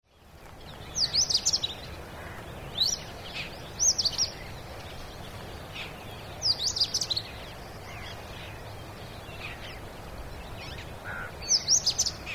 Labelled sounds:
Indian Robin (Copsychus fulicatus)
- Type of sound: song
- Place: Jawaharlal Nehru University, New Delhi, India
- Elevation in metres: 330
- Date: 2008-03-14 07:00
- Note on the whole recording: Part of the morning chorus, the bird was perched on a dry branch out in the clearing among dry bush. Just in case my identification is wrong please correct me